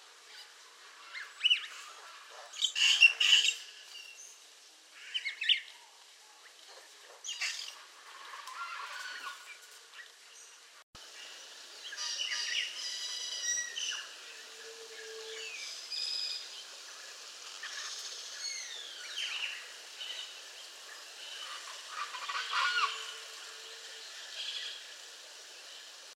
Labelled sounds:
Mexican Cacique (Cassiculus melanicterus)
- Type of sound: call